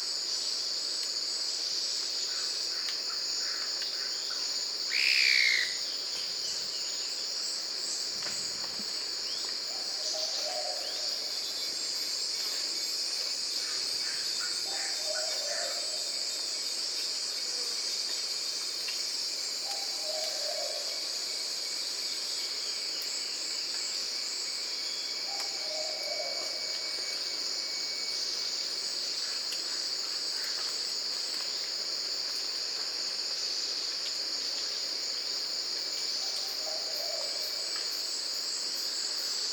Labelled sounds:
Double-banded Pygmy Tyrant (Lophotriccus vitiosus)
- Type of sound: song